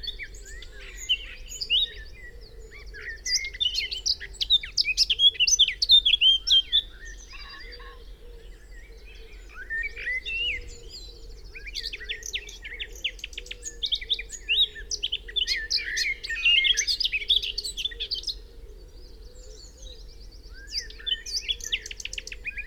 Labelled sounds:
Eurasian Blackcap (Sylvia atricapilla)
- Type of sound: song